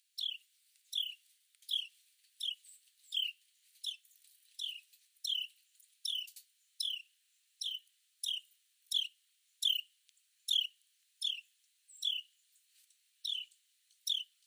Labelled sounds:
Carolina Wren (Thryothorus ludovicianus)
- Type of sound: alarm call
- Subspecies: ludovicianus
- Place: Dover, Kent County, Delaware, United States
- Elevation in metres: 10
- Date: 2015-11-25 11:30
- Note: Filtered noise. Singing in an evergreen tree right outside the window